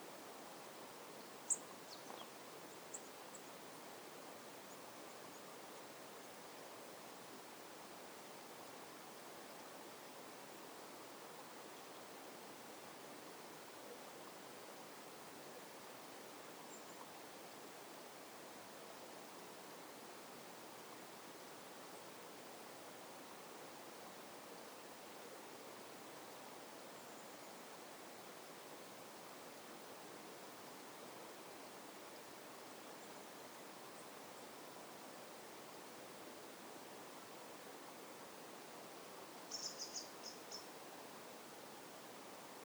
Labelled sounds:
Marsh Tit (Poecile palustris)
- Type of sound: call